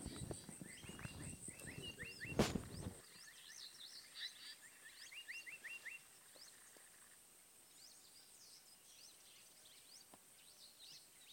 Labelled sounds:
African Paradise Flycatcher (Terpsiphone viridis)